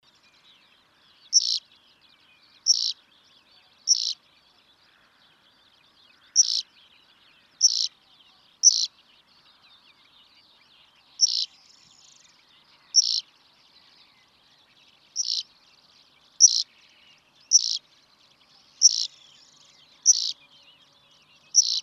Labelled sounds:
Corn Bunting (Emberiza calandra)
- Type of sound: call
- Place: Timoneda d'Alfés, Lleida, Catalonia, Spain
- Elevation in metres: 190
- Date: 2018-06-02 08:00